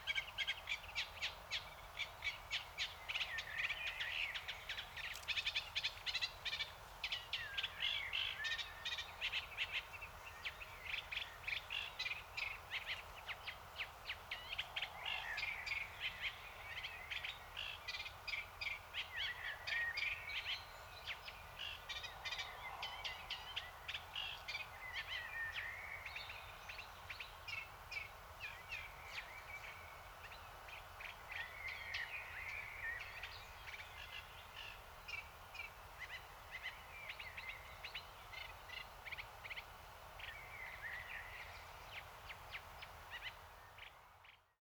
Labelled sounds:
Eurasian Reed Warbler (Acrocephalus scirpaceus)
- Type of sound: song